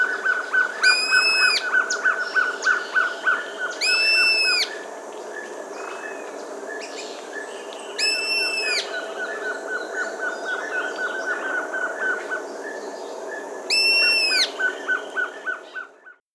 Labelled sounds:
Rusty-margined Flycatcher (Myiozetetes cayanensis)
- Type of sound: call
- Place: Gamboa, Colon province, Panama
- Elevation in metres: 30
- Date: 2019-01-30 09:15